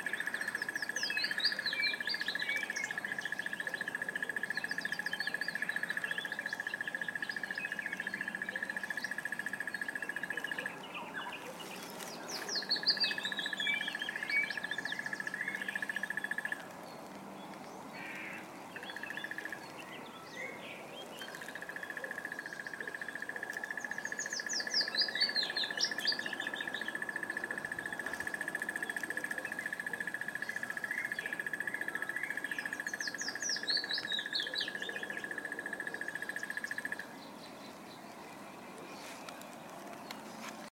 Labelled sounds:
Crested Barbet (Trachyphonus vaillantii)
- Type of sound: song